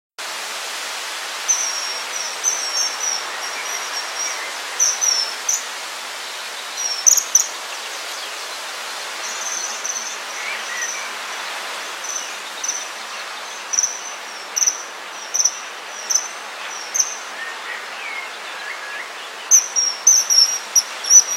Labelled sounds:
Common Kingfisher (Alcedo atthis)
- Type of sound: call
- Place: near Minster-in-Thanet, Kent, England, United Kingdom
- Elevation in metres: 0
- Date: 2015-05-19 11:00
- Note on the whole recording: Two birds in riverside willows - very windy